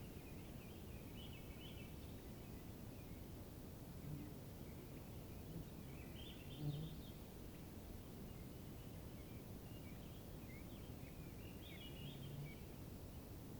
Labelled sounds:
Swainson's Thrush (Catharus ustulatus)
- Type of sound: call, song
- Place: Bowman Lake GNP, Flathead County, Montana, United States
- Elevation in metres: 1200
- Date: 2016-06-17 20:39